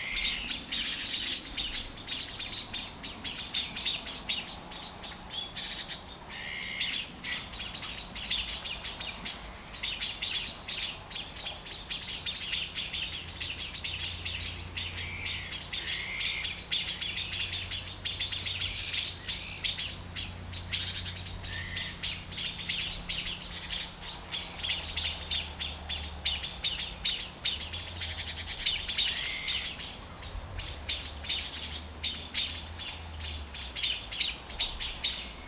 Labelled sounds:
Common Blackbird (Turdus merula)
- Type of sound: alarm call